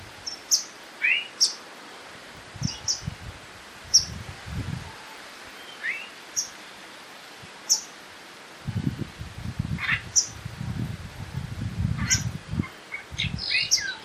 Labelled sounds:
Variable Oriole (Icterus pyrrhopterus)
- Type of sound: song
- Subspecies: valenciobuenoi
- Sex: female, male
- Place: Reserva do Setor Sítio de Recreio Caraíbas-Goiânia, Goiás, Brazil
- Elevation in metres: 750
- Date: 2019-02-19 15:41